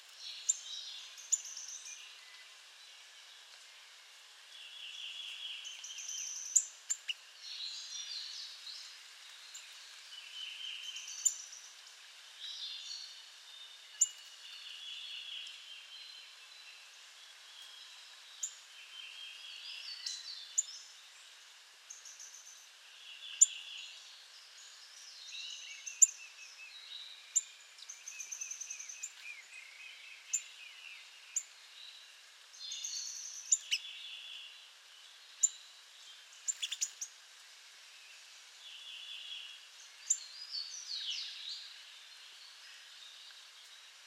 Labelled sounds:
Red-headed Tanager (Piranga erythrocephala)
- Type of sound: call